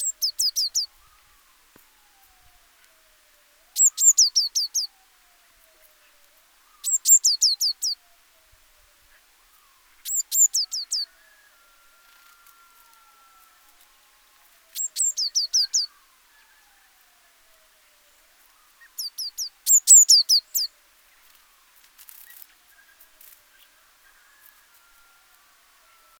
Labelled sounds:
Eurasian Blue Tit (Cyanistes caeruleus)
- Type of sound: song